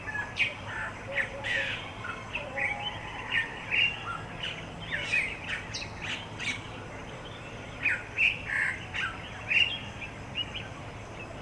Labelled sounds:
Greater Blue-eared Starling (Lamprotornis chalybaeus)
- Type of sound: song